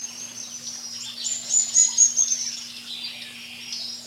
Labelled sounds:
Crested Spinetail (Cranioleuca subcristata)
- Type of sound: song
- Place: Casa Maria, Carabobo, Venezuela
- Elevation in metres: 700
- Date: 2002-08-06 06:00
- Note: ID certainty 100%. (Archiv. tape 159 side B track 5 seq. A)